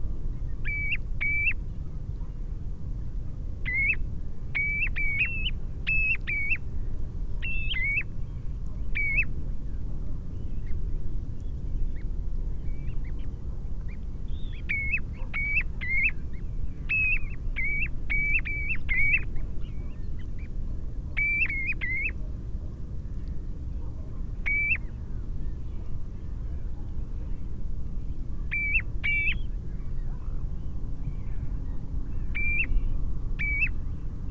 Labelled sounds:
Common Ringed Plover (Charadrius hiaticula)
- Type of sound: flight call